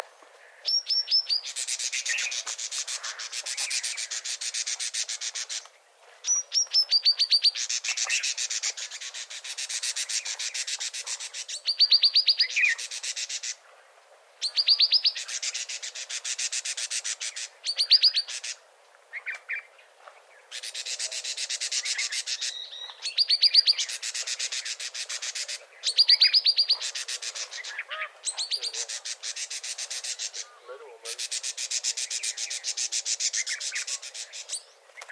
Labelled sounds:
White-naped Tit (Machlolophus nuchalis)
- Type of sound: call
- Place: Nakhatrana Nana, Kutch, Gujarat, India
- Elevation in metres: 170
- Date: 2019-01-06 08:00